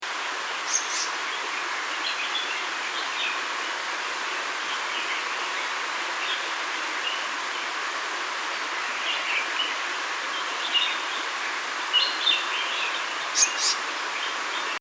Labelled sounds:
Black-naped Monarch (Hypothymis azurea)
- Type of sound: call
- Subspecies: styani
- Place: Sinhgad Payatha (near Aatekar Vasti), Pune, Maharashtra, India
- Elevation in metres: 700
- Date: 2014-09-12 11:30